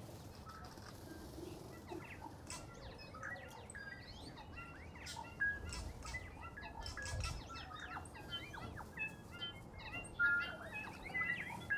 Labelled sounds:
New Zealand Bellbird (Anthornis melanura)
- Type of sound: song